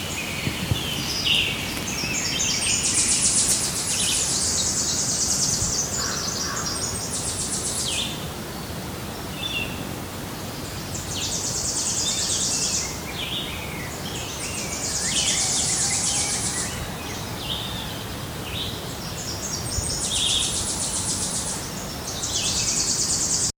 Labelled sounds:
Tennessee Warbler (Leiothlypis peregrina)
- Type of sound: song